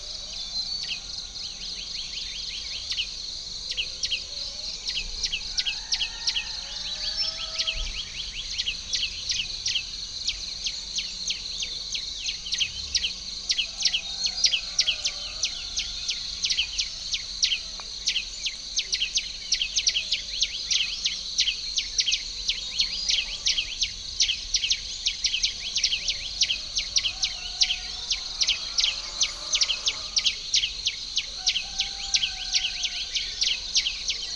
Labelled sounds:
Common Tailorbird (Orthotomus sutorius)
- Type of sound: song
- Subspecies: longicauda
- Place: Nonggang Natural Reserve, Guangxi, China
- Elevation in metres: 240
- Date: 2017-05-06 08:00